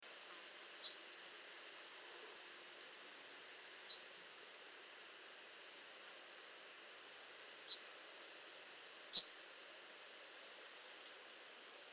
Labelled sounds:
Yellowhammer (Emberiza citrinella)
- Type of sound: alarm call, call
- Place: Réserve Naturelle Agréée Raymond Mayné, Torgny, Luxembourg, Belgium
- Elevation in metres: 300
- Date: 2016-07-22